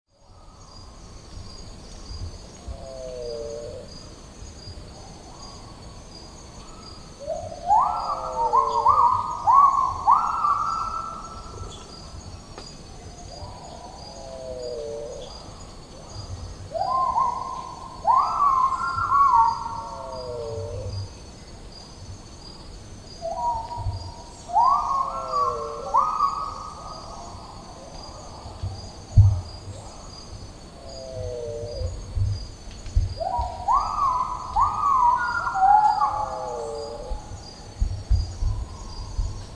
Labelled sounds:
Bonaparte's Nightjar (Caprimulgus concretus)
- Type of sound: call
- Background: Bornean Agile Gibbon (Hylobates albibarbis)
- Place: Sabangau NP, Indonesia
- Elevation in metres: 15